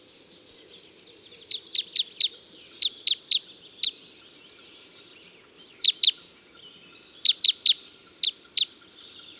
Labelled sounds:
Red Crossbill (Loxia curvirostra)
- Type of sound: flight call
- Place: Kurmenes pagasts, Latvia
- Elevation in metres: 50
- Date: 2007-05-06 07:34
- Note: Call type N8. Seen, but visually not identified